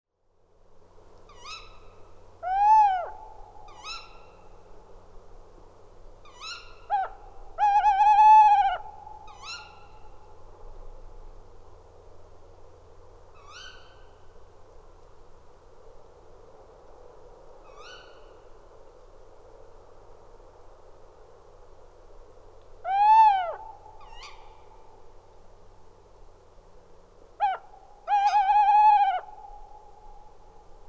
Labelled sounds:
Tawny Owl (Strix aluco)
- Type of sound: begging call, song
- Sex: female, male
- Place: Gmina Sztabin (near Wilkownia), augustowski, podlaskie, Poland
- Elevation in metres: 130
- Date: 2018-03-24 19:20
- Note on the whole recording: Black-headed gull - night migration